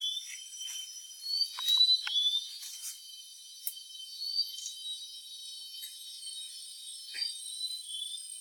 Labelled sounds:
Grey-chested Jungle Flycatcher (Cyornis umbratilis)
- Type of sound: song
- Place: Seribu Riam, Murung Raya, Central Kalimantan, Indonesia
- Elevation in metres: 850
- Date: 2014-05-24 12:30